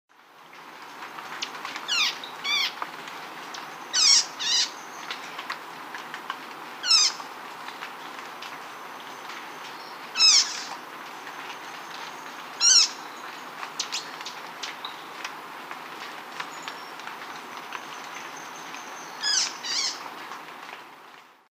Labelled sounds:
Slaty Antwren (Myrmotherula schisticolor)
- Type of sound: call
- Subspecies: schisticolor
- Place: Esmeraldas: Río Negro Chico, S of Alto Tambo, Ecuador
- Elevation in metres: 1100